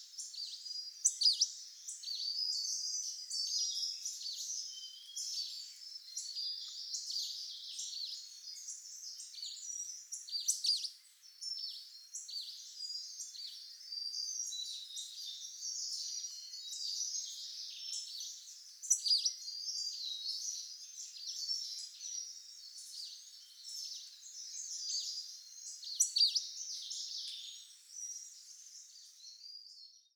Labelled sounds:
Blyth's Leaf Warbler (Phylloscopus reguloides)
- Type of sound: subsong